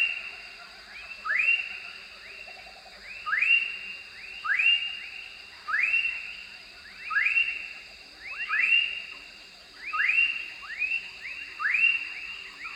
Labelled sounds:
Blue-faced Honeyeater (Entomyzon cyanotis)
- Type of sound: song